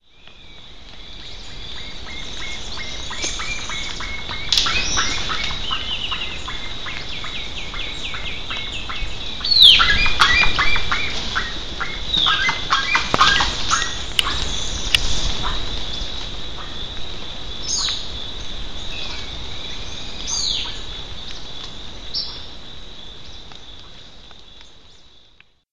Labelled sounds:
Cauca Guan (Penelope perspicax)
- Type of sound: alarm call, song
- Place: Santuario Otun-Quimbaya.Pereira. Risaralda, Colombia
- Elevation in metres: 1900
- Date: 2011-08-18 07:00